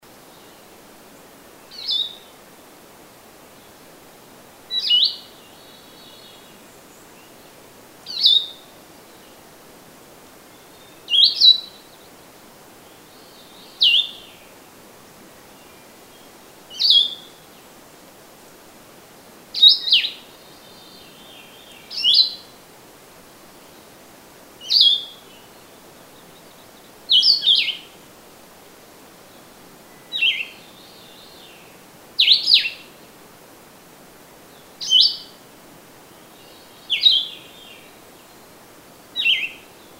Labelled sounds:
Blue-headed Vireo (Vireo solitarius)
- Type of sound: song
- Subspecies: alticola
- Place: Cherohala Skyway, Huckleberry Knob, Nantahala National Forest, North Carolina, United States
- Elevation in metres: 1700
- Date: 2010-05-26